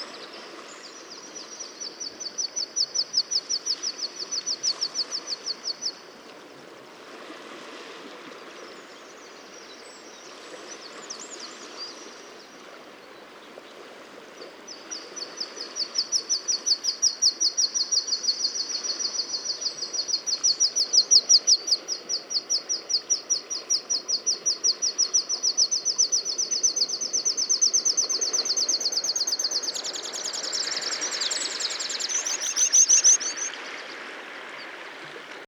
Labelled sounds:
European Rock Pipit (Anthus petrosus)
- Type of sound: song